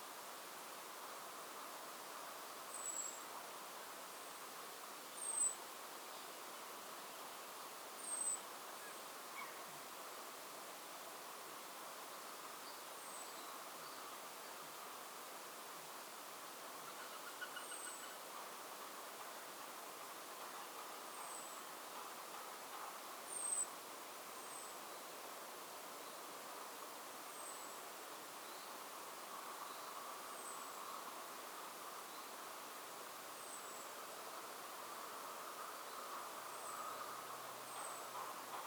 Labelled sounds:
European Robin (Erithacus rubecula)
- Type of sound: call